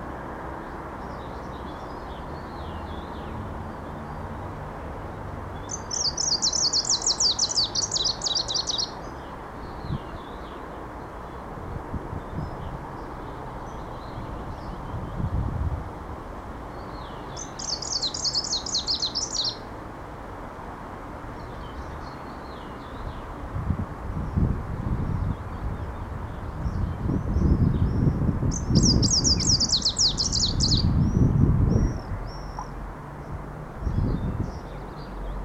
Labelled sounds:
Greenish Warbler (Phylloscopus trochiloides)
- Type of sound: song